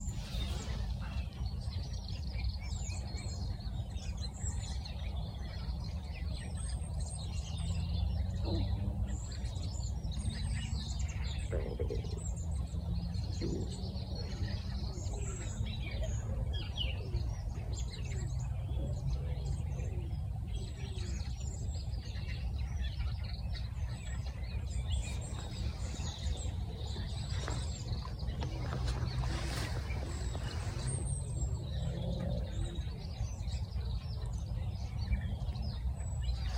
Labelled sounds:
Redwing (Turdus iliacus)
- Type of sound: song, subsong
- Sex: male
- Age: adult
- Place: Great Britain (near Titchfield), Hampshire, England, United Kingdom
- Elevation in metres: 10
- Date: 2021-02-25 09:00
- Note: Singing, presumably in conifer close by